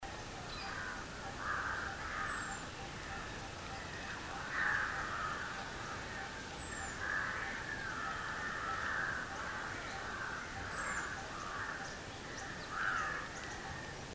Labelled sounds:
Asian Brown Flycatcher (Muscicapa dauurica)
- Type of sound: call
- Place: Sasan Gir, Junagadh, Gujarat, India
- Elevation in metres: 160
- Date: 2014-11-22 12:00